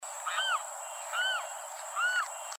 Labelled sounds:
Limpkin (Aramus guarauna)
- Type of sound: song
- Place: Piscicola NY, Colombia
- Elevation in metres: 900
- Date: 2020-09-13 08:00